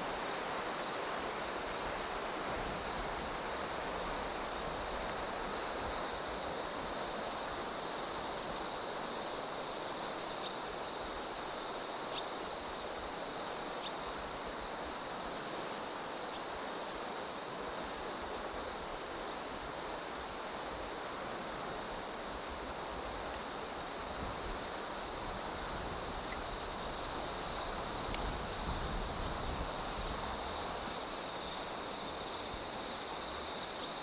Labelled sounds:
Vaux's Swift (Chaetura vauxi)
- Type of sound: call